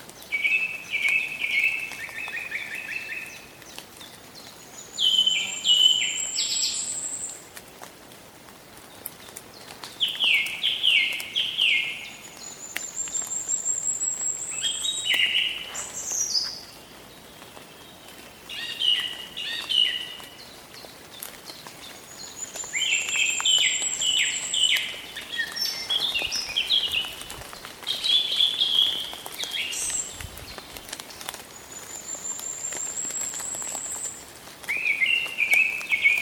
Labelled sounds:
Common Firecrest (Regulus ignicapilla)
- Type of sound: song